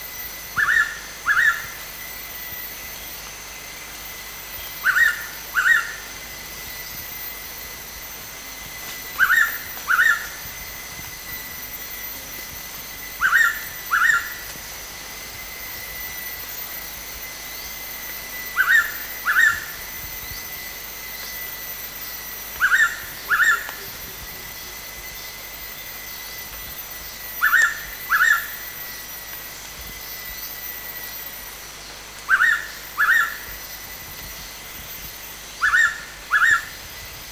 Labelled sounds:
Blue-winged Pitta (Pitta moluccensis)
- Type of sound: song